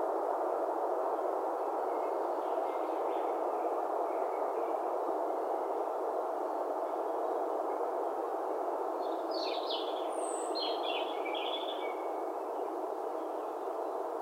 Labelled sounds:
European Robin (Erithacus rubecula)
- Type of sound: song